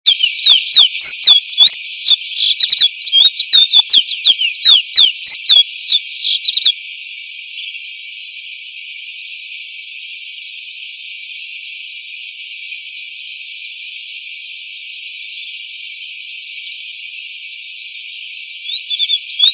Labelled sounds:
Chestnut-bellied Seed Finch (Sporophila angolensis)
- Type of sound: song
- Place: Vereda Sonora, Piamonte - Cauca, Colombia
- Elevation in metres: 440
- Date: 2020-07-18 11:30